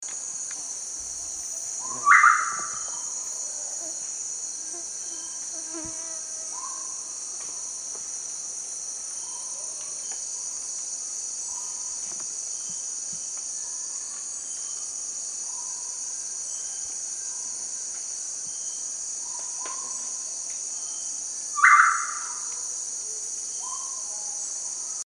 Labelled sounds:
Black-capped Tinamou (Crypturellus atrocapillus)
- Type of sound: song
- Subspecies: garleppi
- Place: Rio Chandless - Parque Estadual Chandless, Manoel Urbano - Acre, Brazil
- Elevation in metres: 180
- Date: 2019-05-07 06:30